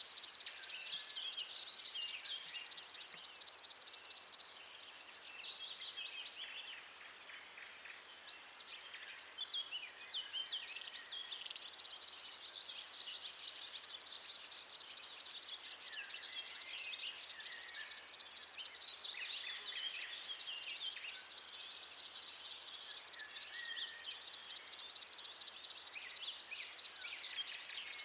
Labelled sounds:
River Warbler (Locustella fluviatilis)
- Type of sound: song